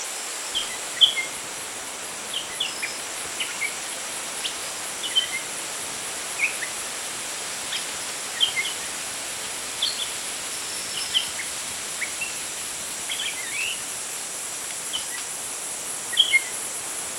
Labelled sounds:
Striated Bulbul (Alcurus striatus)
- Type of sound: song
- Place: Doi Suthep-Pui NP, Thailand
- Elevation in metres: 1650
- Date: 1983-02-23 11:15